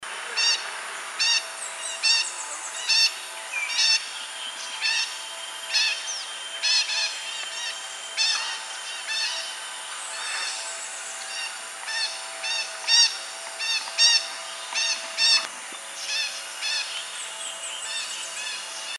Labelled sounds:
Long-tailed Parakeet (Psittacula longicauda)
- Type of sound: flight call
- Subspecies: longicauda
- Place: Rainforest Discovery Center, Sepilok, Sabah, Borneo, Malaysia
- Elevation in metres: 20
- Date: 2019-03-16 08:31